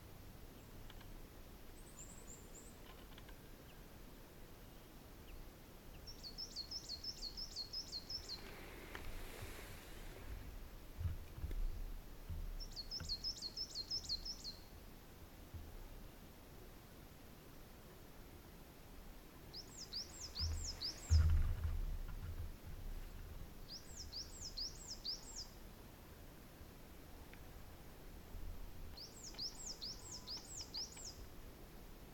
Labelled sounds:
Coal Tit (Periparus ater)
- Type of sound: song